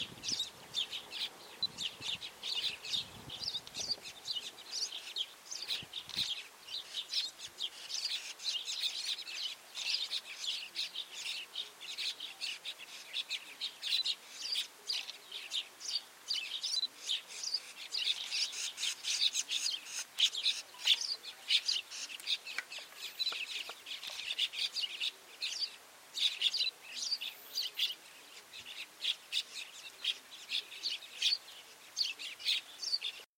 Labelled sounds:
Red-headed Finch (Amadina erythrocephala)
- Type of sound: song
- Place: Cradock, Stormberg District, Eastern Cape, South Africa
- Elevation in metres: 1000
- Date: 2017-09-12 10:00